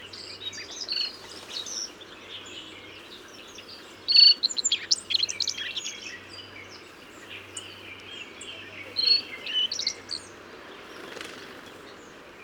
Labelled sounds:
Black-faced Bunting (Emberiza spodocephala)
- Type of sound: song
- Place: Dongyin Nursery, Taiwan
- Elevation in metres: 20
- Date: 2021-04-17 06:30